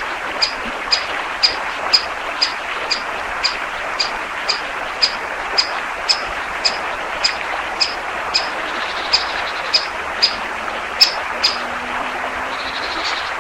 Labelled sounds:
Great Spotted Woodpecker (Dendrocopos major)
- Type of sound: call